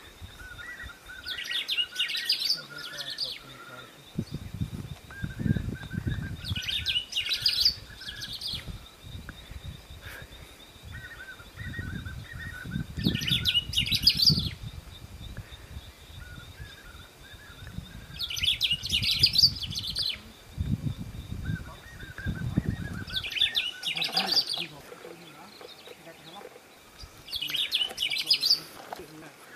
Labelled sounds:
Black-throated Saltator (Saltatricula atricollis)
- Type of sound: song
- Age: adult
- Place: Parque Estadual da Serra Dourada, Mossâmedes, Goiás, Brazil
- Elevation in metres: 950
- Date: 2023-12-23 9:02
- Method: in the hand